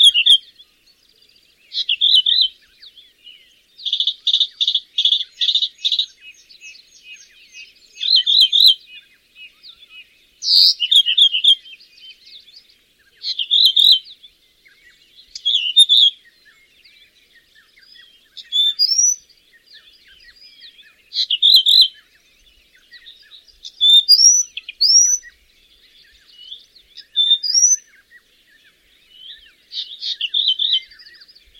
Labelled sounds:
Firethroat (Calliope pectardens)
- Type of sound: song